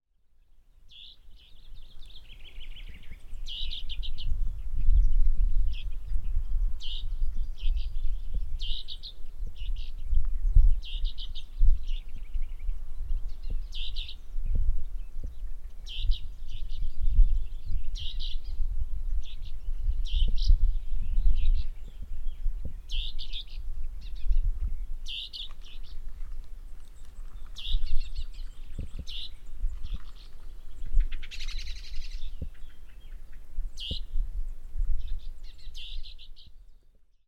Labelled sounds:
Common Chaffinch (Fringilla coelebs)
- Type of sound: call
- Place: Furnas do Enxofre, Portugal
- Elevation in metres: 600
- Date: 2022-07-28 07:00